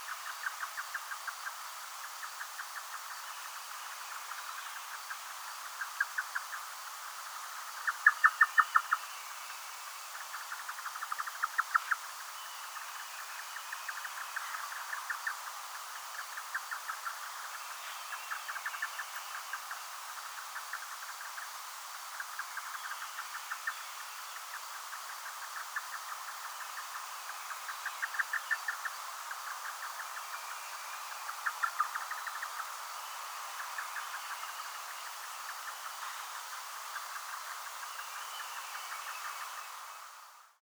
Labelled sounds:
Grey Nightjar (Caprimulgus jotaka)
- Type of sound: song